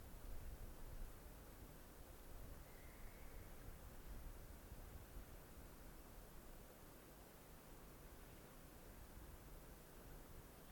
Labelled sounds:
Western Barn Owl (Tyto alba)
- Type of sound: call
- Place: Rùm, Highland Council, Scotland, United Kingdom
- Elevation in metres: 10
- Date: 2021-04-19 00:08